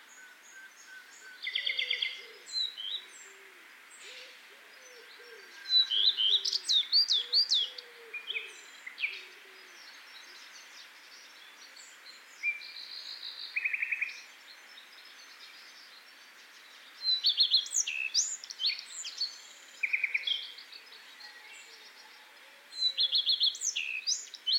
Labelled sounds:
Common Redstart (Phoenicurus phoenicurus)
- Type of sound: song